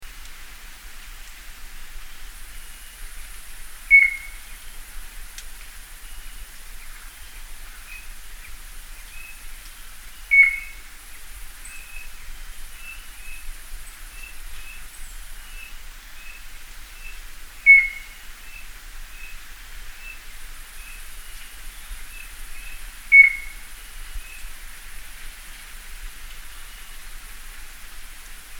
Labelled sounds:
Oxapampa Antpitta (Grallaria centralis)
- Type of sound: call
- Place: Oxapampa Antenna Rd, Pasco, Peru
- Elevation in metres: 2500
- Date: 2016-08-25 16:30